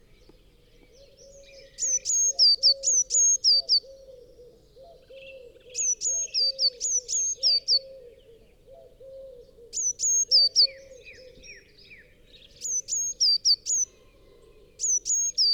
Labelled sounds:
Eurasian Blue Tit (Cyanistes caeruleus)
- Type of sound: song
- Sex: male
- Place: Ryedale District (near Helperthorpe), North Yorkshire, England, United Kingdom
- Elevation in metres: 80
- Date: 2014-04-13 05:55
- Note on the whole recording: Blue tit song ... not filtered ... parabolic ... bird some 10m from nest